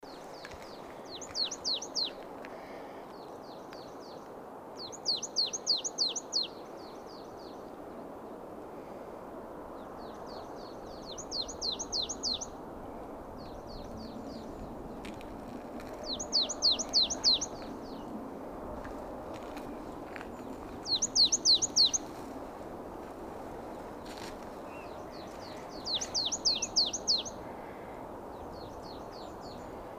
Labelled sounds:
Marsh Tit (Poecile palustris)
- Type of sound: call
- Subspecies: palustris
- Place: above Ötz, Ötztal, Tirol, Austria
- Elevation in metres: 850
- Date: 2011-02-23 13:25
- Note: Erroniously entered as P. montanus. Fixed now